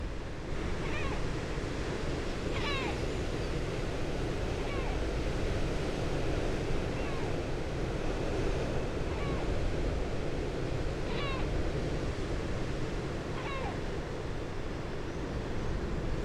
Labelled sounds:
Great Black-backed Gull (Larus marinus)
- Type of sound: flight call
- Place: Skokholm Island, Pembrokeshire, Wales, United Kingdom
- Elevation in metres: 30
- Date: 2016-05-19 06:16
- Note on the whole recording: Great black-backed gull call ... not filtered ... parabolic ... background noise